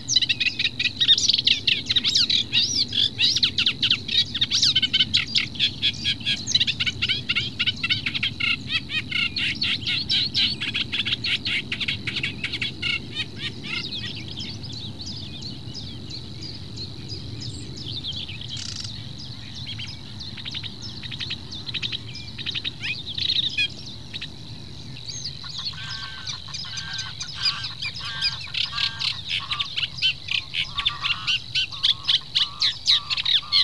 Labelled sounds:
Eurasian Reed Warbler (Acrocephalus scirpaceus)
- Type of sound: song